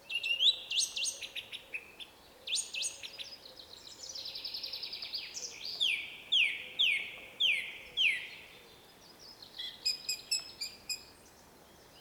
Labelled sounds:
Song Thrush (Turdus philomelos)
- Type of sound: song